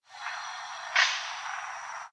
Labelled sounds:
Black-throated Toucanet (Aulacorhynchus atrogularis)
- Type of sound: call
- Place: Pantiacolla Lodge, Madre de Dios, Peru
- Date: 2009-07-27 08:00
- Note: ID certainty 100%. (Archiv. tape 545 side A track 44 seq. A)